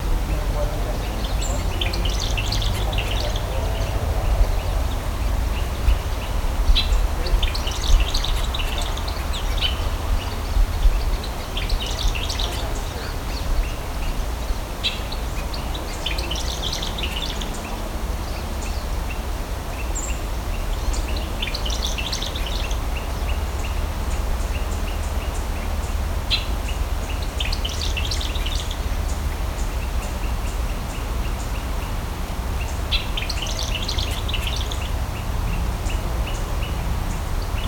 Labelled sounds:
Elegant Euphonia (Chlorophonia elegantissima)
- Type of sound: song
- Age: adult
- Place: Angahuan, Uruapan Municipality, Michoacán, Mexico
- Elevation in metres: 2300
- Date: 2020-02-20 09:07
- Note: Recorded with Voice Record Pro on iPhone7, normalized to -3dB and converted to mp3. Beginning and end trimmed to remove noises by the recordist but otherwise no modifications. Bird was in a long-needled pine near the Antigua Iglesia de San Juan Parangaricutiro, maybe 12-15 feet off the ground